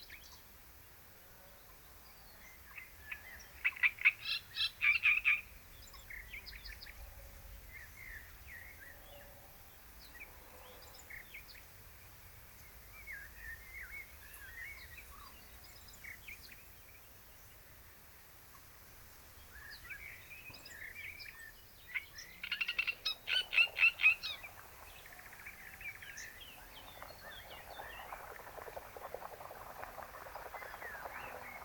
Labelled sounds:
Great Reed Warbler (Acrocephalus arundinaceus)
- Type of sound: song